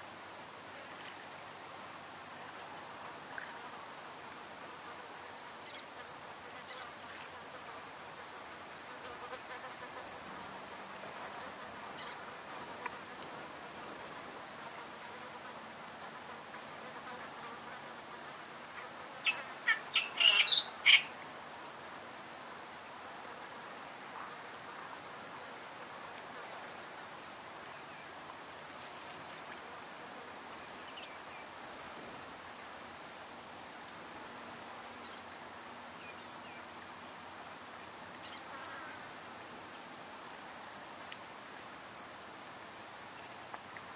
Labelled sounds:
Clamorous Reed Warbler (Acrocephalus stentoreus)
- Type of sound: song